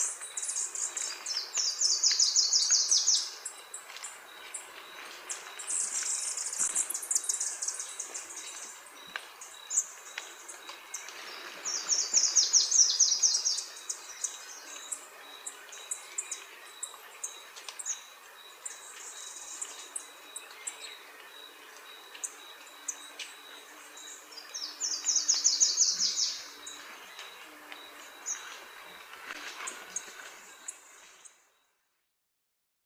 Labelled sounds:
Slate-throated Whitestart (Myioborus miniatus)
- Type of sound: call